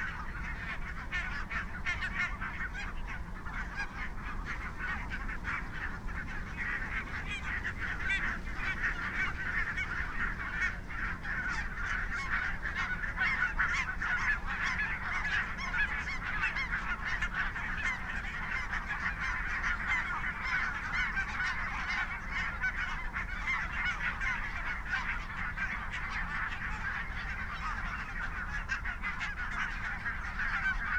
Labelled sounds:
Barnacle Goose (Branta leucopsis)